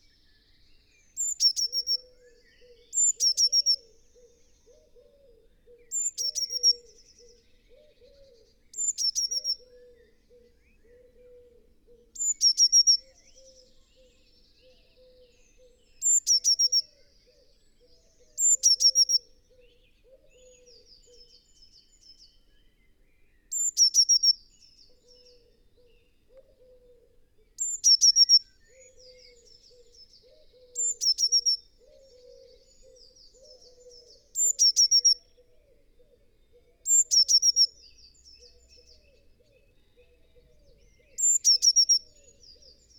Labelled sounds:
Eurasian Blue Tit (Cyanistes caeruleus)
- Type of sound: song